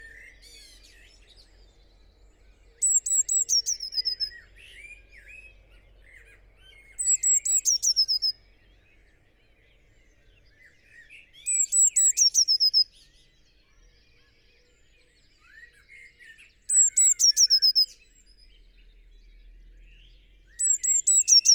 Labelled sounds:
Eurasian Blue Tit (Cyanistes caeruleus)
- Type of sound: call, song
- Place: Ryedale District (near Helperthorpe), North Yorkshire, England, United Kingdom
- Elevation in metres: 80
- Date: 2017-04-13 05:29
- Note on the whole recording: Blue tit song ... call ..? not filtered ... parabolic ... background noise ... recorded close to nest site